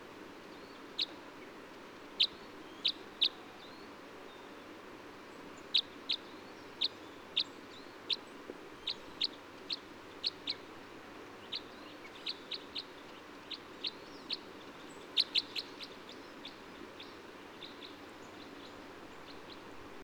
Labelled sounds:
Red Crossbill (Loxia curvirostra)